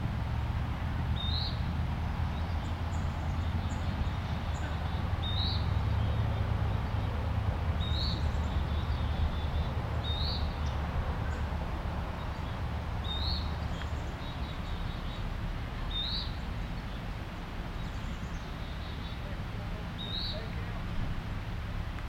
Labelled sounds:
Western Wood Pewee (Contopus sordidulus)
- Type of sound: song
- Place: Great Falls, Cascade County, Montana, United States
- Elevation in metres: 1000
- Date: 2016-08-19 13:57